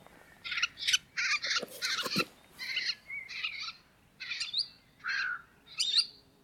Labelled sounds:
Common Snipe (Gallinago gallinago)
- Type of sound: alarm call, call
- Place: Berlin, Berlin, Germany
- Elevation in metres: 30
- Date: 2021-04-02 09:07